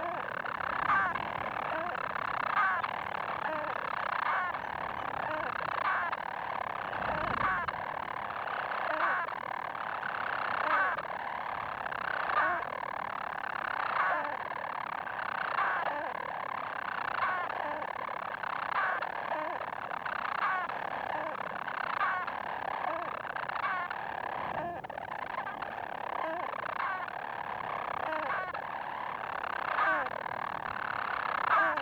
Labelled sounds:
European Storm Petrel (Hydrobates pelagicus)
- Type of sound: song